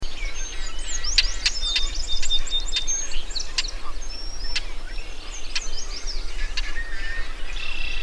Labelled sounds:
Brewer's Blackbird (Euphagus cyanocephalus)
- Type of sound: flight call
- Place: 3 km south of Fishing Lake, SK, Canada
- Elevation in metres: 3
- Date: 2013-05-28 07:20